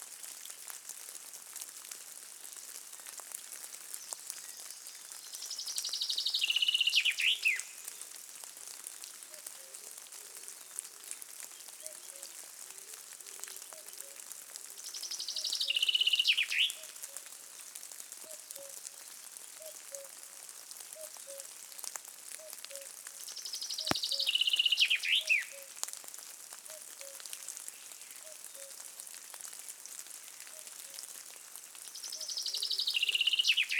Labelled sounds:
Common Chaffinch (Fringilla coelebs)
- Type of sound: song